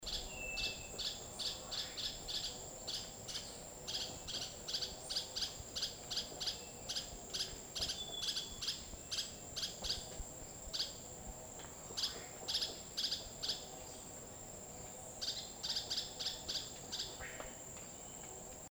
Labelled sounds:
Chestnut-backed Antbird (Poliocrania exsul)
- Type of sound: call
- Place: 17km NW Pedro Vicente Maldonado, Pichincha, Ecuador
- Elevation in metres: 370
- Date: 1997-07-16 09:00
- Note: Call of unseen bird in secondary forest. ID based on another recording from area